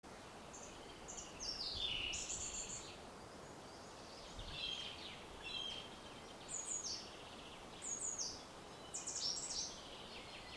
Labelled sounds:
Song Thrush (Turdus philomelos)
- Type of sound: song
- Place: Sym, Astara, Azerbaijan
- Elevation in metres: 500
- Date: 2019-04-16 19:00